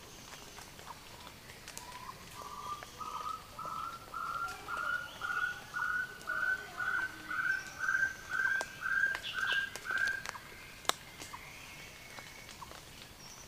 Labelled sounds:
Taiwan Partridge (Arborophila crudigularis)
- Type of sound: song